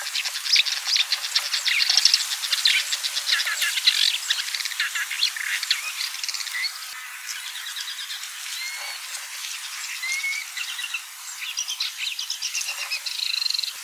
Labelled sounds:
Woodchat Shrike (Lanius senator)
- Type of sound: song
- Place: Poussan, Hérault, Occitanie, France
- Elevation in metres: 50
- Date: 2017-05-25 17:00